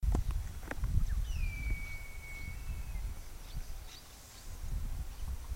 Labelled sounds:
Slate-colored Hawk (Buteogallus schistaceus)
- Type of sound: call
- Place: Moju, Pará, Brazil
- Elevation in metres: 50
- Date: 2014-09-21 08:30